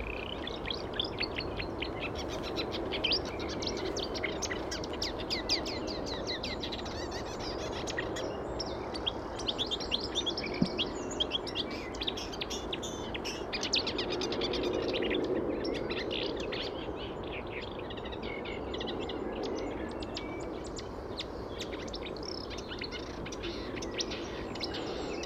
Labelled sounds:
Marsh Warbler (Acrocephalus palustris)
- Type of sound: song